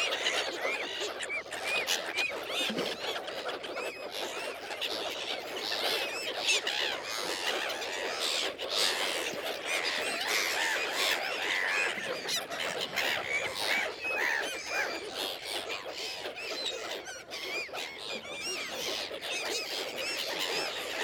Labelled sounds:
Black-headed Gull (Chroicocephalus ridibundus)
- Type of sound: call